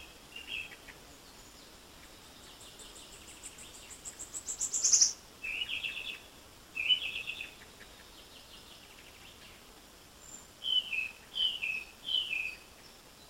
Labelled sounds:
Wood Warbler (Phylloscopus sibilatrix)